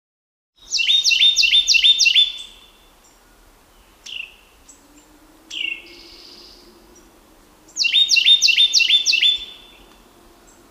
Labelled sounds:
Carolina Wren (Thryothorus ludovicianus)
- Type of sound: song
- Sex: male
- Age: adult
- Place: Ipperwash Dunes NCC, Lambton County, Ontario, Canada
- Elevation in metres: 190
- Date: 2020-06-29 07:24